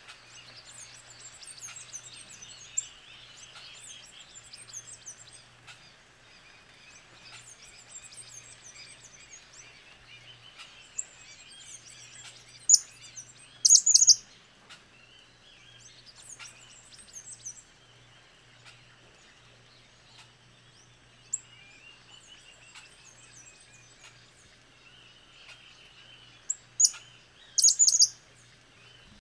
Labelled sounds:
Cattle Tyrant (Machetornis rixosa)
- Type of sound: dawn song